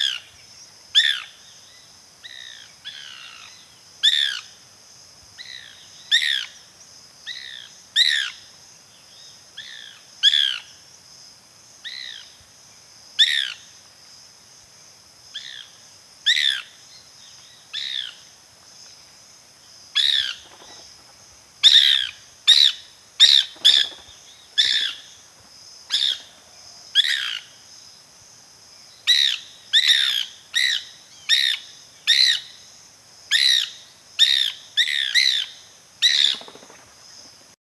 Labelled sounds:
White Woodpecker (Melanerpes candidus)
- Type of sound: call